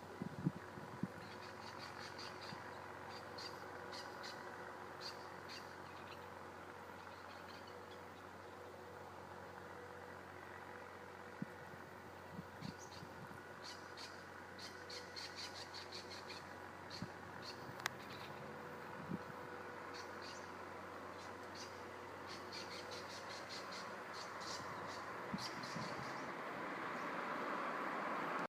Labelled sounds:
Red-capped Parrot (Purpureicephalus spurius)
- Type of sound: call